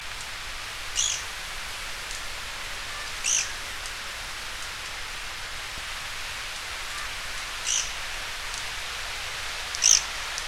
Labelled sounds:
Serra do Mar Tyrannulet (Phylloscartes difficilis)
- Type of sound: call
- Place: Serra da Graciosa, Paraná, Brazil
- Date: 2004-08-08 08:30
- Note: ID certainty 80%. (Archiv. tape 333 side A track 17 seq. A)